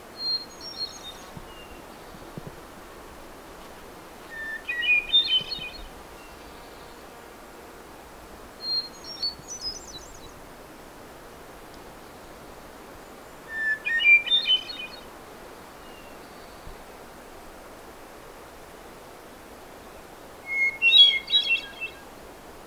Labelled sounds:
Hermit Thrush (Catharus guttatus)
- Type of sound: song